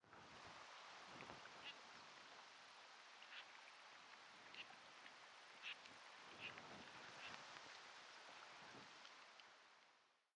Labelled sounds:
Eurasian Teal (Anas crecca)
- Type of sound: call, flight call
- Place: Lixa do Alvão, Vila Pouca de Aguiar, Vila Real, Portugal
- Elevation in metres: 850
- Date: 2021-08-31 17:00